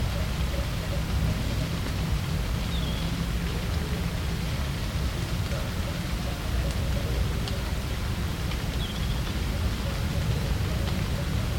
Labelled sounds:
Dunlin (Calidris alpina)
- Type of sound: nocturnal flight call
- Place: Sare, Pyrénées-Atlantiques, Nouvelle-Aquitaine, France
- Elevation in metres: 440
- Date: 2021-09-22 07:10